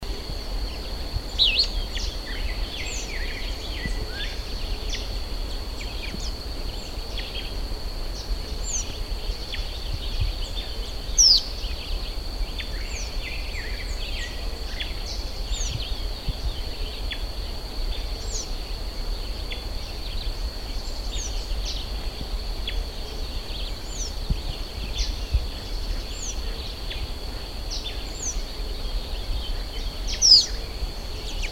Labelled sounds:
Greenish Elaenia (Myiopagis viridicata)
- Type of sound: call
- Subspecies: viridicata
- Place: Salta: La Misión, Argentina
- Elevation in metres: 1270
- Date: 2022-01-03 07:01